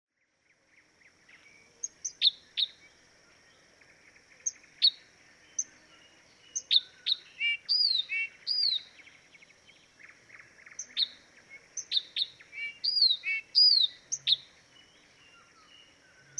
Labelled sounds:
Blyth's Reed Warbler (Acrocephalus dumetorum)
- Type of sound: song
- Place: Dvietes paliene, Ilūkstes novads, Latvia
- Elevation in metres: 90
- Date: 2011-06-02 00:00
- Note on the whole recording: The song contains mimicry of other bird species like the Long-tailed Tit, Nightjar, Barn Swallow, Linnet and Bee-eater. Perhaps many more